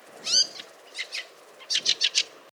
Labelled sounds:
Fieldfare (Turdus pilaris)